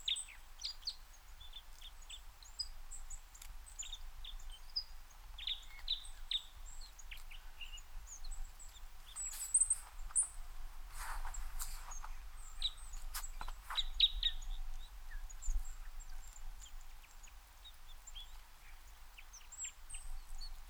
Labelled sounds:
Red Crossbill (Loxia curvirostra)